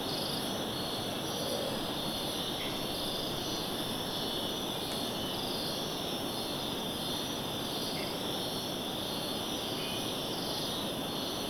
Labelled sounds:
Crested Owl (Lophostrix cristata)
- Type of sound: song
- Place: San Miguel de los Bancos (near Escalera), Cantón San Miguel de Los Bancos, Pichincha, Ecuador
- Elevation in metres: 900
- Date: 2023-02-10 20:30